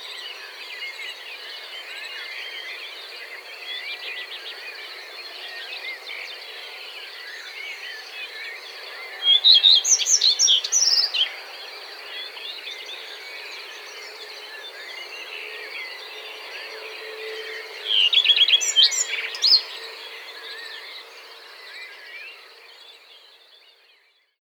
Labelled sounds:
Common Redstart (Phoenicurus phoenicurus)
- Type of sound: song